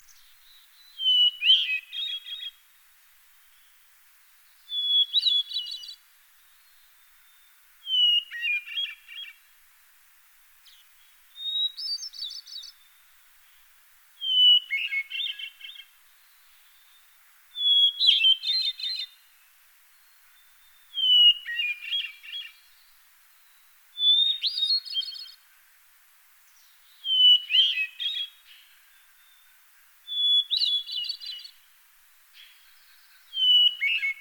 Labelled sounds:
Hermit Thrush (Catharus guttatus)
- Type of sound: song
- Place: May Lake, Yosemite NP, California, United States
- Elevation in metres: 2700
- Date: 2007-06-28 19:36